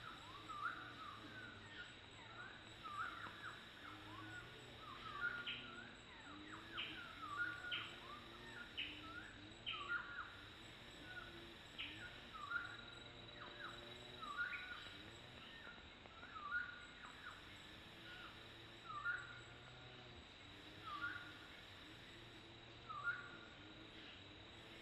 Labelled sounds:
New Guinea Friarbird (Philemon novaeguineae)
- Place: Gilolo, Madang, Madang Province, Papua New Guinea
- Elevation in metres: 46
- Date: 2020-04-04 17:30